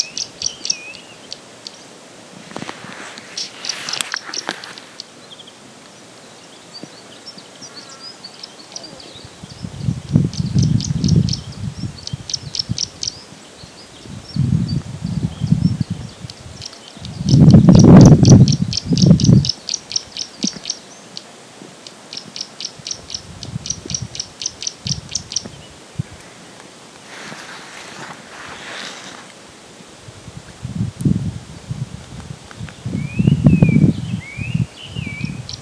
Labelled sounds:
Drakensberg Prinia (Prinia hypoxantha)
- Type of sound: call